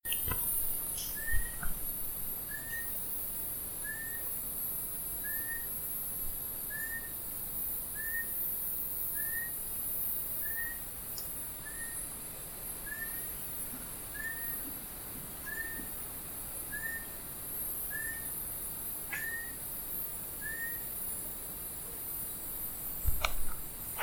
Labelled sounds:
Rufous-collared Kingfisher (Actenoides concretus)
- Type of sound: call
- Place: Sepilok Forest Edge Resort, Sepilok, Sabah, Borneo, Malaysia
- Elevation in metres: 30
- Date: 2018-10-24 14:30